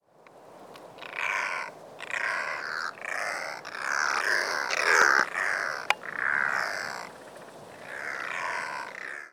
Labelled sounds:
Brown Noddy (Anous stolidus)
- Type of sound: call, song
- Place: Cocos Island, off Rodrigues, Mauritius
- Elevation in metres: 0
- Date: 2013-06-29 10:30